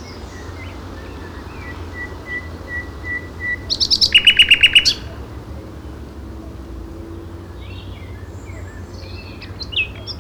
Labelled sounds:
Common Nightingale (Luscinia megarhynchos)
- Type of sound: song